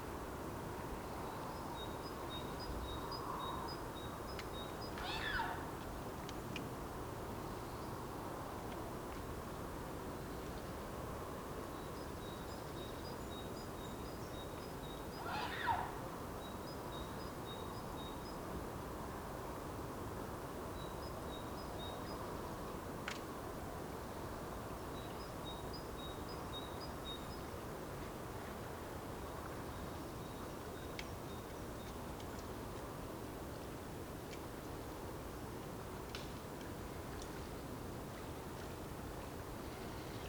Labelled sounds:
Mute Swan (Cygnus olor)
- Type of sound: call